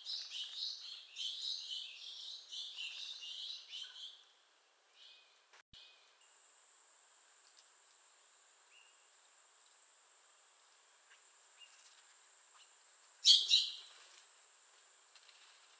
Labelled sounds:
Mexican Jay (Aphelocoma wollweberi)
- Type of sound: call